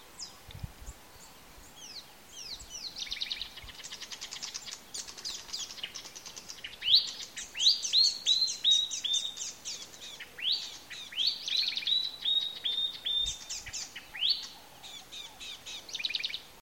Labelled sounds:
Red-faced Cisticola (Cisticola erythrops)
- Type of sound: song
- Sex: male
- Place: Choma, Southern, Zambia
- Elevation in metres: 1400
- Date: 2015-02-10 08:30
- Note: Two birds interacting in canopy of miombo woodland